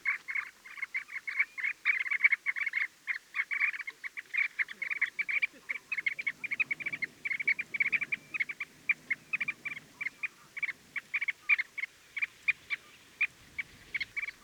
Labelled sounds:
Pallas's Sandgrouse (Syrrhaptes paradoxus)
- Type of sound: flight call
- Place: Zavkhan, Uvs, Mongolia
- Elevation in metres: 1100
- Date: 2022-09-06 07:30